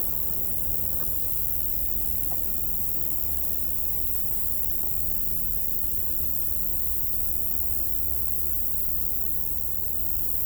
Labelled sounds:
Roesel’s Bush-cricket (Roeseliana roeselii)
- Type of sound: calling song
- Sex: male
- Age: adult
- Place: Cheboksary, Gorod Cheboksary, Chuvashia, Russian Federation
- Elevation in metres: 140
- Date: 2023-08-30 13:30